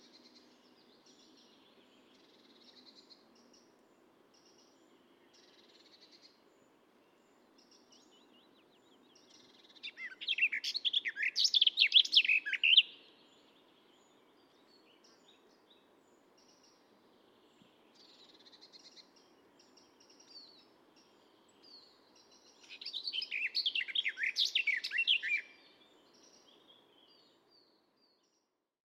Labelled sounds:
Garden Warbler (Sylvia borin)
- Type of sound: song